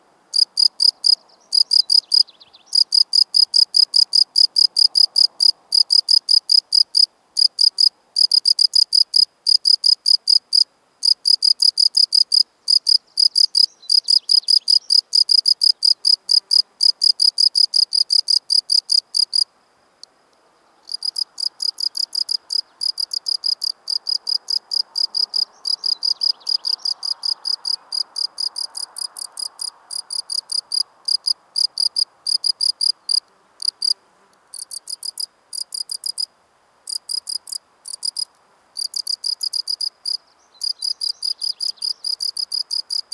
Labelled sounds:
Field Cricket (Gryllus campestris)
- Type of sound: calling song